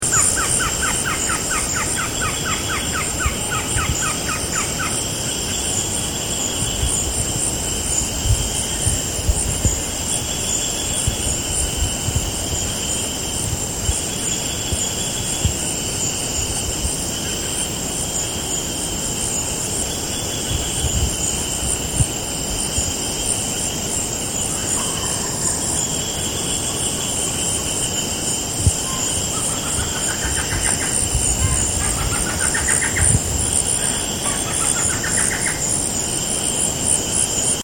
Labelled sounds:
Biak Paradise Kingfisher (Tanysiptera riedelii)
- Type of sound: song
- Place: Sansundi, Biak, Papua, Indonesia
- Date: 1997-01-14 17:52